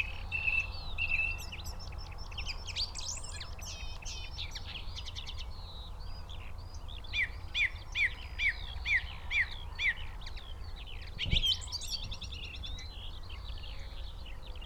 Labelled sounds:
Song Thrush (Turdus philomelos)
- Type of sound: song